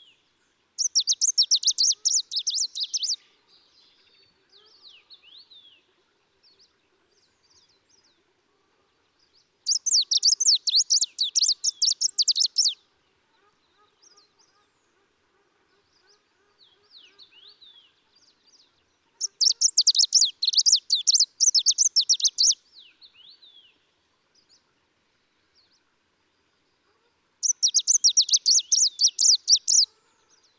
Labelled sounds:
Greenish Warbler (Phylloscopus trochiloides)
- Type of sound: song